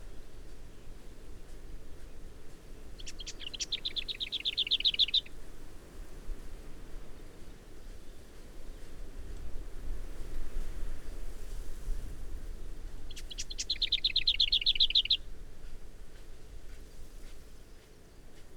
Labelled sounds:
Lesser Whitethroat (Curruca curruca)
- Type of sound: song